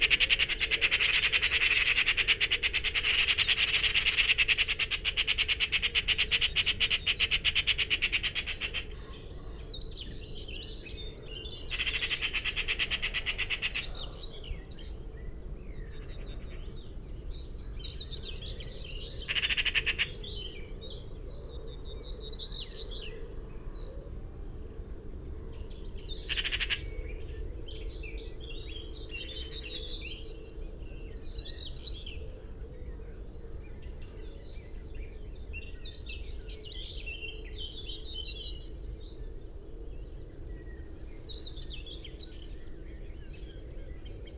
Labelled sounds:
Eurasian Magpie (Pica pica)
- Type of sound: call
- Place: Ryedale District (near West Lutton), North Yorkshire, England, United Kingdom
- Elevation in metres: 100
- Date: 2018-05-14 06:53
- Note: Magpie call ... not filtered ... parabolic ... background noise